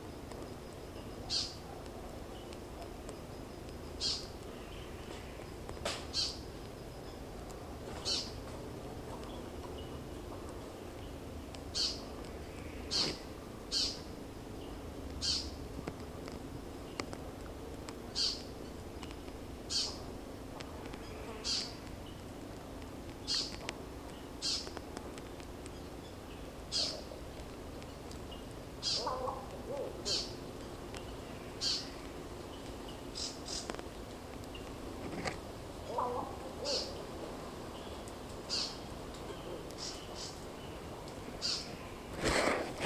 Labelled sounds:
Pale-yellow Robin (Tregellasia capito)
- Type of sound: alarm call